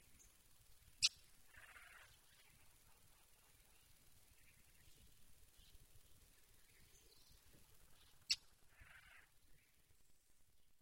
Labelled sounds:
Squirrel Cuckoo (Piaya cayana)
- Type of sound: call
- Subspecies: mexicana
- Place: Ejido San Vicente, Bucerias, Nayarit, Mexico
- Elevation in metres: 90
- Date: 2017-06-18 09:00